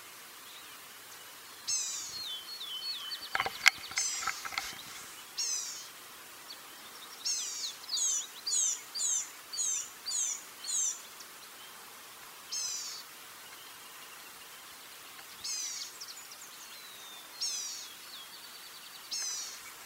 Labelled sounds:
Blue-grey Gnatcatcher (Polioptila caerulea)
- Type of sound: call